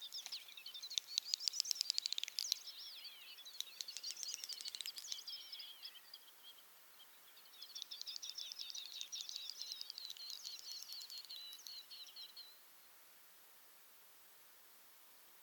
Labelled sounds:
Great Snipe (Gallinago media)
- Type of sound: song